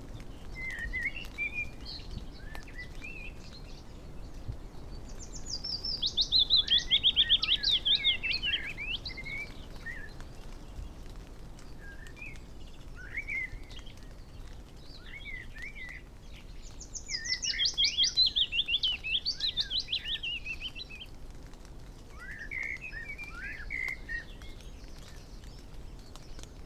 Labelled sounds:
Willow Warbler (Phylloscopus trochilus)
- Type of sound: song